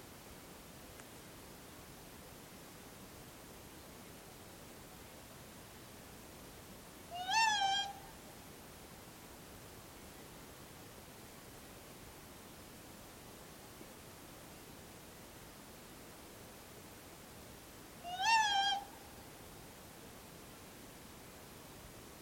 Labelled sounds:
Boreal Owl (Aegolius funereus)
- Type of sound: call